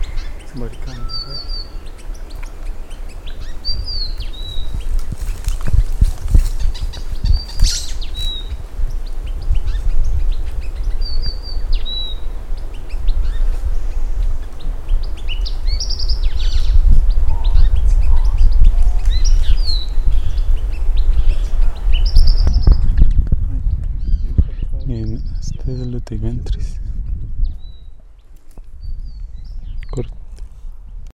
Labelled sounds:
Sulphur-bellied Flycatcher (Myiodynastes luteiventris)
- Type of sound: call